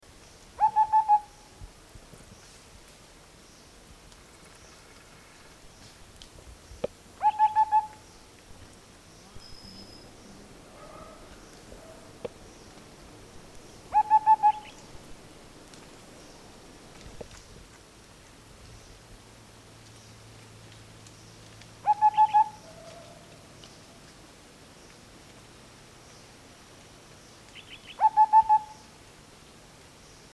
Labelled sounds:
Indian Scimitar Babbler (Pomatorhinus horsfieldii)
- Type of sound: song
- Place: Munnar, Kerala, India
- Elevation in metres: 1500
- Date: 2010-01-15